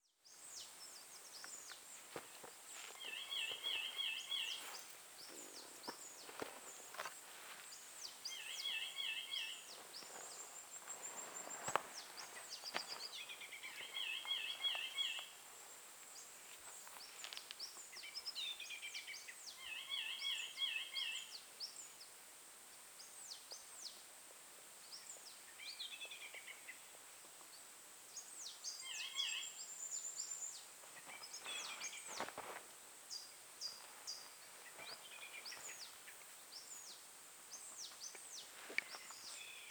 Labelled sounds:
Algerian Nuthatch (Sitta ledanti)
- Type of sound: call
- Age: adult
- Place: Babor, Babor, Sétif Province, Algeria
- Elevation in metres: 2000
- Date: 2021-06-18 08:28